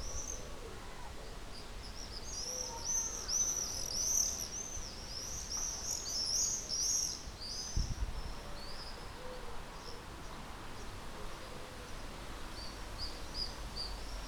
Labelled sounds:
Common Swift (Apus apus)
- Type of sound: flight call